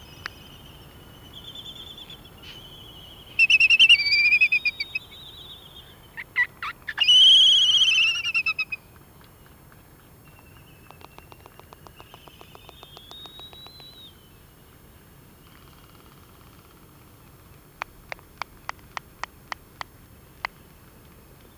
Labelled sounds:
Laysan Albatross (Phoebastria immutabilis)
- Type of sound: call